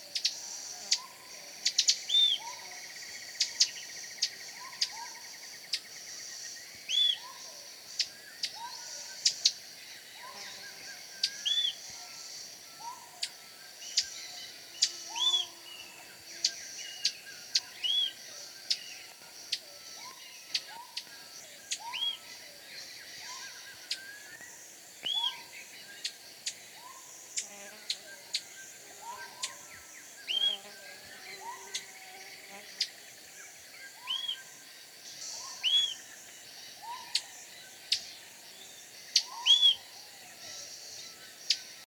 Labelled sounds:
Black-throated Antbird (Myrmophylax atrothorax)
- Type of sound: alarm call